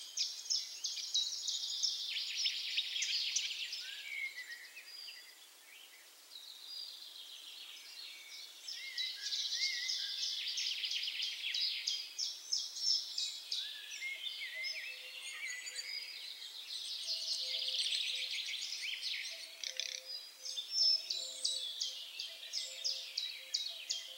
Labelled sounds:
Common Cuckoo (Cuculus canorus)